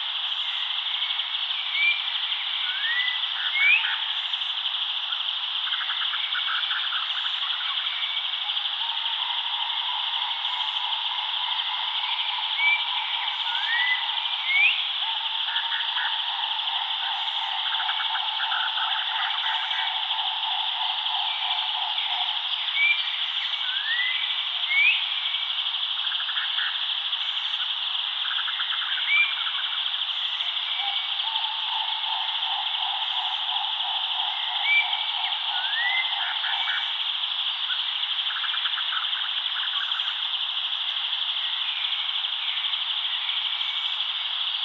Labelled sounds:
Tanzanian Illadopsis (Illadopsis distans)